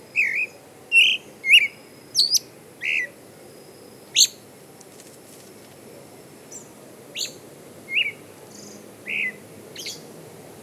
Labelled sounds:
Creamy-bellied Thrush (Turdus amaurochalinus)
- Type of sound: song
- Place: Carrancas, Minas Gerais, Brazil
- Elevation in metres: 1100
- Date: 2021-11-20 18:30